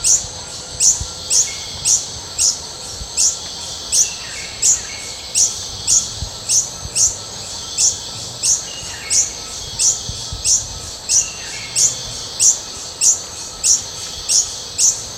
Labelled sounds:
Long-billed Hermit (Phaethornis longirostris)
- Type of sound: song